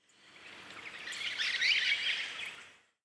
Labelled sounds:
Crimson Rosella (Platycercus elegans)
- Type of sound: call
- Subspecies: elegans
- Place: Royal National Park, New South Wales, Australia
- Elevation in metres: 100
- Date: 2012-10-19 10:30
- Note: soft chattering call